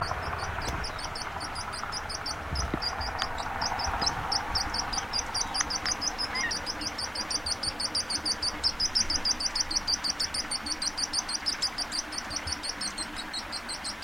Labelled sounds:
Thorn-tailed Rayadito (Aphrastura spinicauda)
- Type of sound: call
- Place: Natales, Ultima Esperanza, Región de Magallanes y de la Antártica Chilena, Chile
- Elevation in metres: 150
- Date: 2017-04-06 09:57